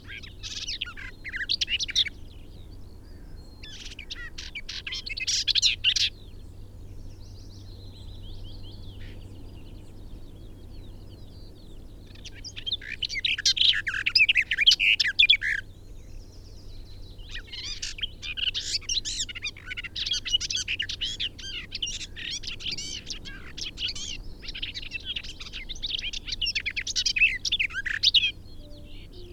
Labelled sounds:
Garden Warbler (Sylvia borin)
- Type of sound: song